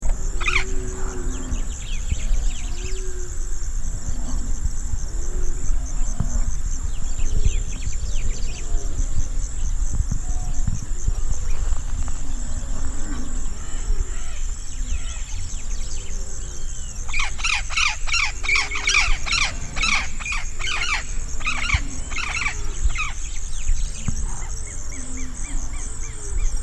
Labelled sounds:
Yellow-faced Parrot (Alipiopsitta xanthops)
- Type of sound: song
- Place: Estação de Pesquisa do Canguçu - Pium - Tocantins State, Brazil
- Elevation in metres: 180
- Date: 2009-11-06 10:00